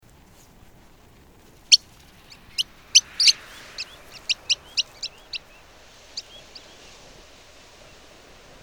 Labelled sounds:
Sanderling (Calidris alba)
- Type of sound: call
- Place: Damon Point, Grays Harbor Co., Washington, United States
- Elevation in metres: 0
- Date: 2011-12-24 12:40
- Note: calls from a pair of birds flushing